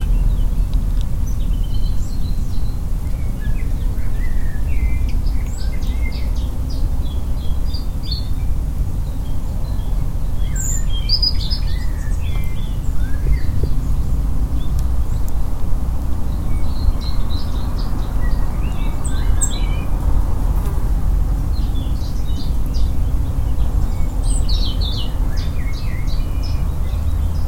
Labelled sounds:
European Robin (Erithacus rubecula)
- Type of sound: song
- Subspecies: superbus
- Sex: male
- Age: adult
- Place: El Bailadero (Anaga), Tenerife, Canary Islands, Spain
- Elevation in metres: 700
- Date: 2023-03-29 11:00
- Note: A male Robin sings inside the forest